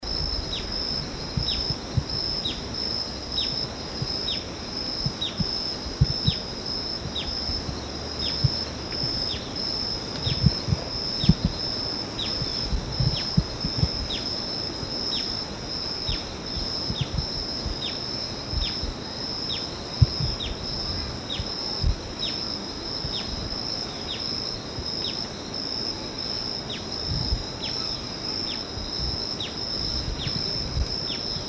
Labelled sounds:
Violet-fronted Brilliant (Heliodoxa leadbeateri)
- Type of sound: song
- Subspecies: sagitta
- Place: Zamora-Chinchipe: Chinapinza, Ecuador
- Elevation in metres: 1470
- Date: 2003-01-03 15:00